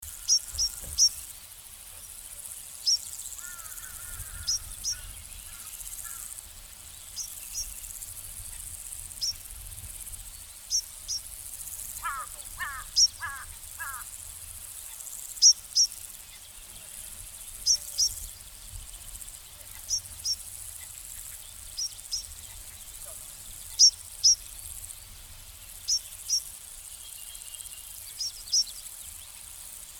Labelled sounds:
Chinese Beautiful Rosefinch (Carpodacus davidianus)
- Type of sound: call
- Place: Lingshan, Mentougou, Beijing Shi, China
- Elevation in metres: 1600
- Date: 2023-06-18 07:30